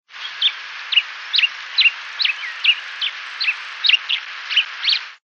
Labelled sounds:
White-lined Tanager (Tachyphonus rufus)
- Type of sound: song
- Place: Isla Apipe Grande, Corrientes, Argentina
- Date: 1999-10-10